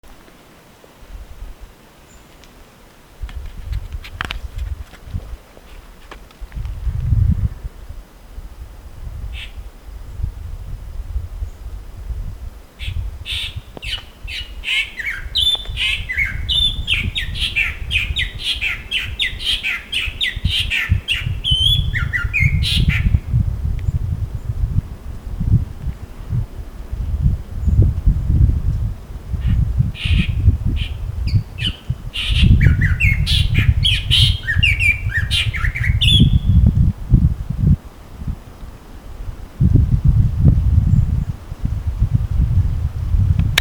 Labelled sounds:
Southern Marquesan Reed Warbler (Acrocephalus mendanae)
- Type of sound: song
- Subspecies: mendanae
- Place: Vaipahu-Motopu Rd., Tahuata, Marquesas Is., French Polynesia, France
- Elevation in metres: 200
- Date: 2011-02-01 9:00